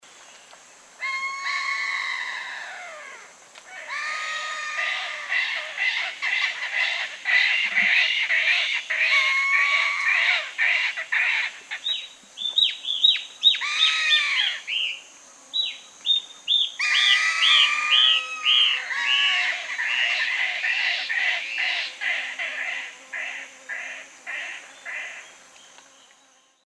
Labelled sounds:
Black Caracara (Daptrius ater)
- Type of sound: call
- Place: Pousada Thaimaçu. Rio Cururu, Brazil
- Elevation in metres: 180
- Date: 2003-04-13 08:01
- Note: Campinarana. Three birds in a bare emergent